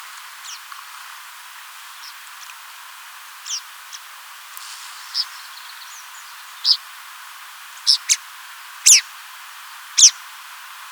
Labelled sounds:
Blyth's Pipit (Anthus godlewskii)
- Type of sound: call
- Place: Baikal Ringing Station, Tankhoy, Irkutsk, Russian Federation
- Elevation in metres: 440
- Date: 2018-05-20 08:14